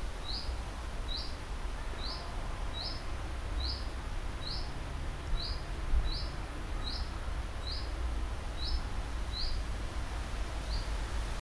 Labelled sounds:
Common Chiffchaff (Phylloscopus collybita)
- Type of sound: call